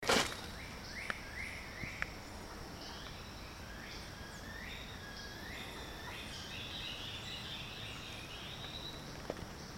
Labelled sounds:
Northern Barred Woodcreeper (Dendrocolaptes sanctithomae)
- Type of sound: song
- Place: Parque Nacional Cerro Azul Meámbar, Honduras
- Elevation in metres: 1600
- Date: 2015-10-03 10:00